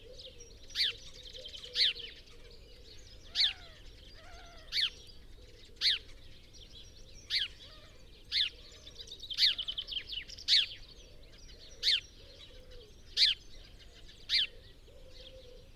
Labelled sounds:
Eurasian Tree Sparrow (Passer montanus)
- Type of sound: call